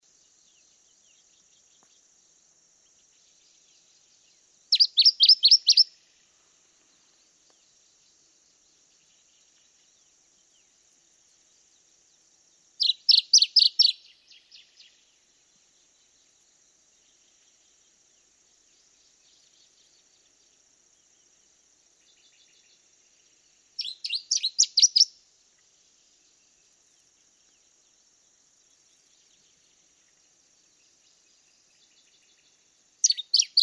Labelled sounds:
Dusky Warbler (Phylloscopus fuscatus)
- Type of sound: song
- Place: Hulunbeier Shi, Neimenggu Zizhiqu, China
- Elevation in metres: 800
- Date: 2017-07-13 04:00